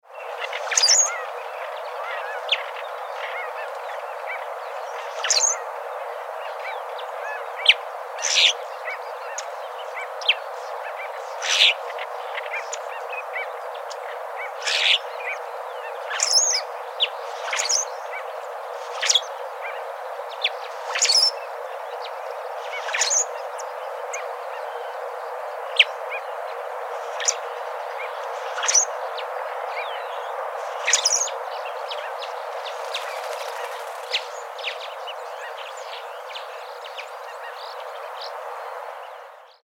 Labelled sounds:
Screaming Cowbird (Molothrus rufoaxillaris)
- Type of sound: call, song
- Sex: male
- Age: adult
- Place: Santo Domingo (near San Antonio), San Antonio, Valparaíso, Chile
- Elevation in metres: 10
- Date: 2023-05-13 17:05